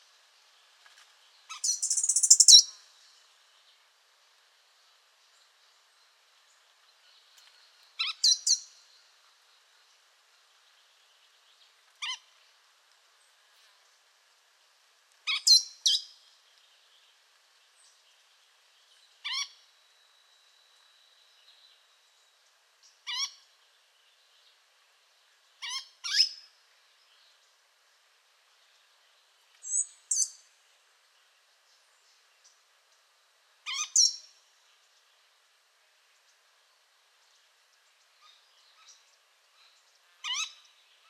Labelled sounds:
Green-tailed Towhee (Pipilo chlorurus)